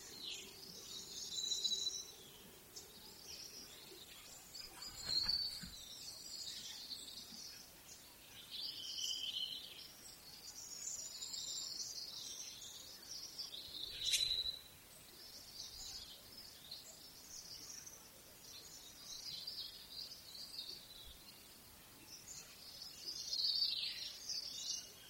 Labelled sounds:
Mountain Tailorbird (Phyllergates cucullatus)
- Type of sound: song
- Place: Mount Kerinci, West Sumatra, Sumatra, Indonesia
- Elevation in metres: 2100
- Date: 2015-02-27 10:00